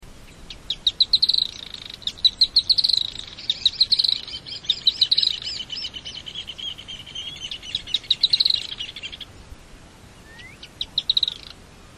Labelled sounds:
Firewood-gatherer (Anumbius annumbi)
- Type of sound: song
- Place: Banhado do Maçarico region, Rio Grande, Rio Grande do Sul, Brazil
- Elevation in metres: 3
- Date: 2011-10-11 07:00
- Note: After playback; in bush in grassland in grassland-wetland mosaic